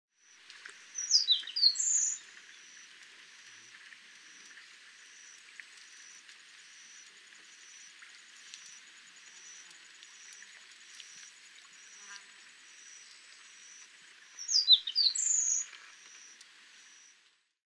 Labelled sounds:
Swamp Flycatcher (Muscicapa aquatica)
- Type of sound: song
- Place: Lake Mweru around Chabilikila, Luapula province, Zambia
- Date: 2016-09-18 09:30